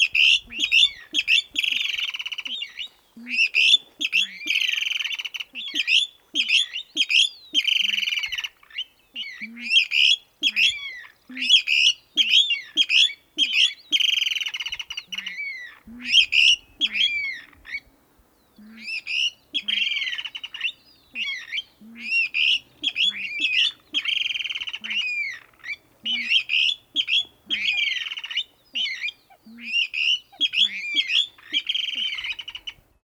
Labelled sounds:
Plumbeous Rail (Pardirallus sanguinolentus)
- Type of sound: song